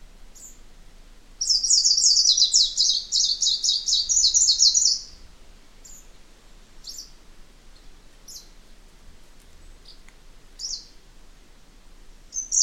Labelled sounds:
Greenish Warbler (Phylloscopus trochiloides)
- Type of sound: song